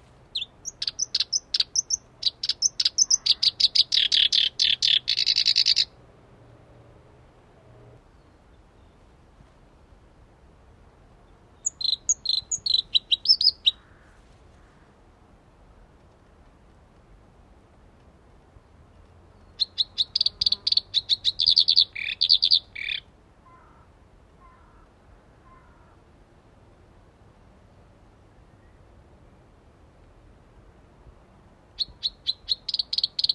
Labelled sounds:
Black-browed Reed Warbler (Acrocephalus bistrigiceps)
- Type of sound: song